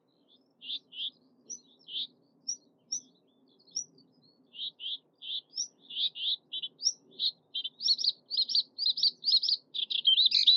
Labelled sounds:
Melodious Warbler (Hippolais polyglotta)
- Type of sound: song